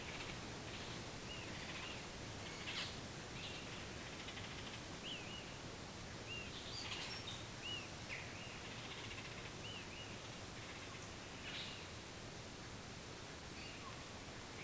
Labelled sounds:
Austral Blackbird (Curaeus curaeus)
- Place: Parque Oncol, Los Ríos, Chile
- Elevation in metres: 130
- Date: 2017-01-16 12:00